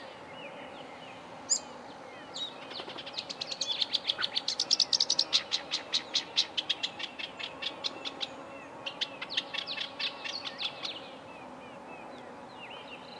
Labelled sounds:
African Reed Warbler (Acrocephalus baeticatus)
- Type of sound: song